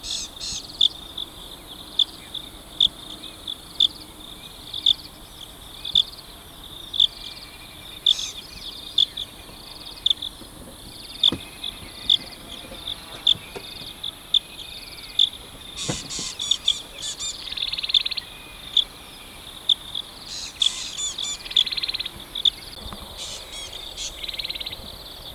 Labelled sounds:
Rattling Cisticola (Cisticola chiniana)
- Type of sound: call